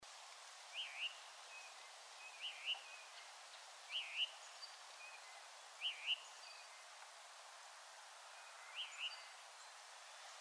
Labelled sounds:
Tufted Titmouse (Baeolophus bicolor)
- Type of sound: call
- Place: Stony Creek Metropark, Macomb County, Michigan, United States
- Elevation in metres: 260
- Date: 2016-03-22 10:30